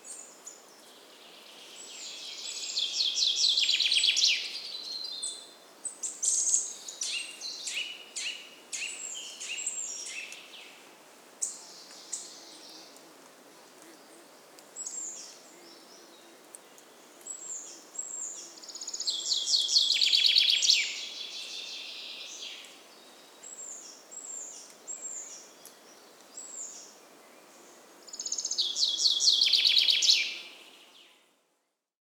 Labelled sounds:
Common Chaffinch (Fringilla coelebs)
- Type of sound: song